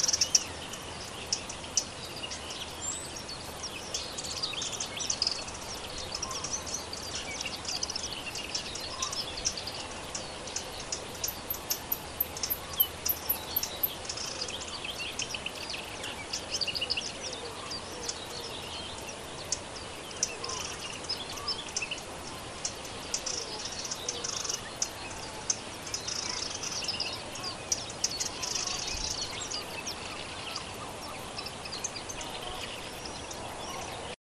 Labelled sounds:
Lesser Whitethroat (Curruca curruca)
- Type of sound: call